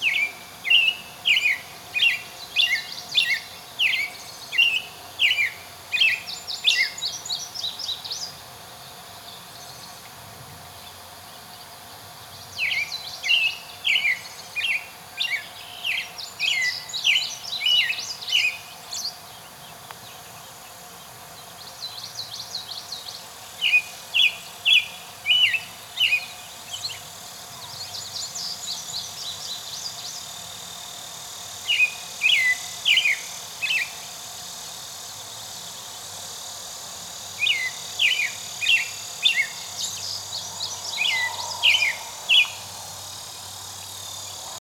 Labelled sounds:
American Robin (Turdus migratorius)
- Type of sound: song